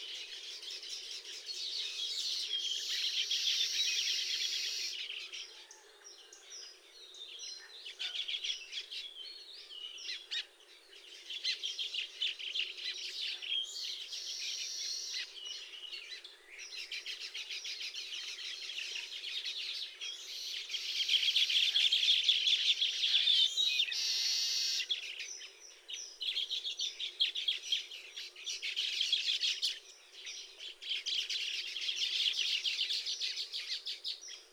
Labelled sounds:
Baya Weaver (Ploceus philippinus)
- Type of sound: call